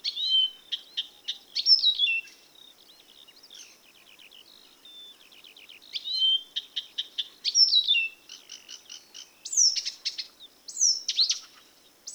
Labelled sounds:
Blyth's Reed Warbler (Acrocephalus dumetorum)